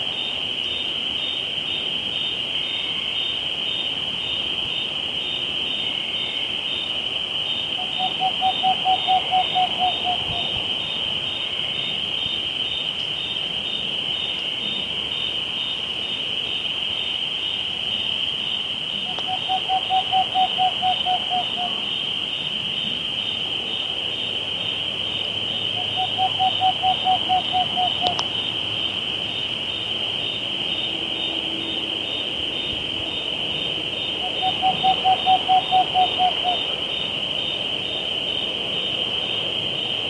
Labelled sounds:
Whiskered Screech Owl (Megascops trichopsis)
- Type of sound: song